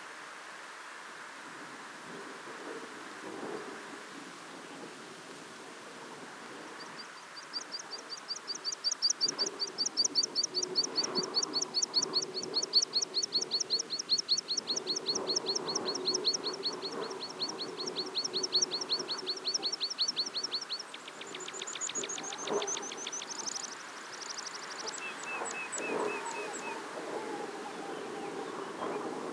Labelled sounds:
Meadow Pipit (Anthus pratensis)